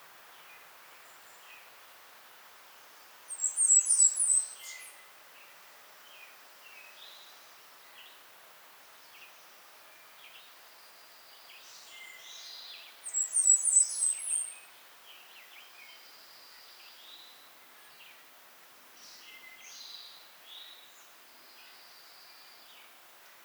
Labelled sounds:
Blackburnian Warbler (Setophaga fusca)
- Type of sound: song
- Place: Shenandoah NP, Lewis Mountain Campground, Page County, Virginia, United States
- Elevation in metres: 1100
- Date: 2023-05-19 13:59